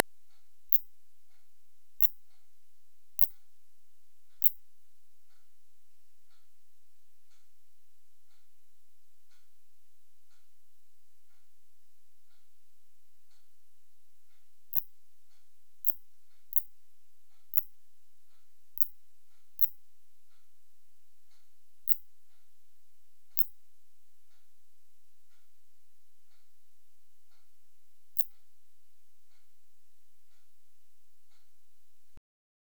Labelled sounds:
Mediterranean Katydid (Phaneroptera nana)
- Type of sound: ? calling song
- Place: Baden-Württemberg, Heidelberg, 28 vii 2018, coll. Martina Heller, location:, Germany
- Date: 2018-08-01 02:09